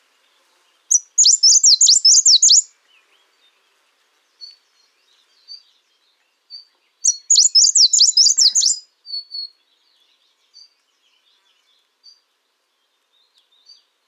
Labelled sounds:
Hartert's Leaf Warbler (Phylloscopus goodsoni)
- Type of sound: song
- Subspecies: goodsoni
- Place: Hu Ping Shan NNR, Hunan province, China
- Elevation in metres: 2070
- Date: 2017-06-03 10:30
- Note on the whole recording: Evergreen broadleaf woodland with moderate understorey. Normalised, 12dB HP 1kHz